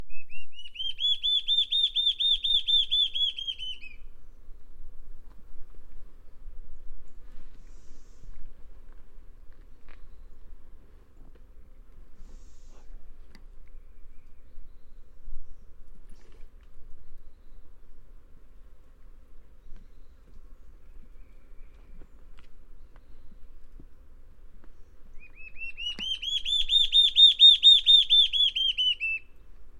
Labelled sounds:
Large-tailed Antshrike (Mackenziaena leachii)
- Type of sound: song
- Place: Itatiaia National Park (near Itatiaia), Itamonte, Minas Gerais, Brazil
- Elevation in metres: 2000
- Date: 2018-07-07 07:30